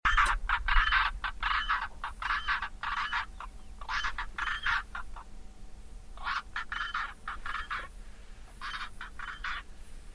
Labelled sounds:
Southern Black Korhaan (Afrotis afra)
- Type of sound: call
- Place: Aberdeen Plain (near Kendrew), Western District, Eastern Cape, South Africa
- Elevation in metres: 650
- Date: 2016-02-07 09:00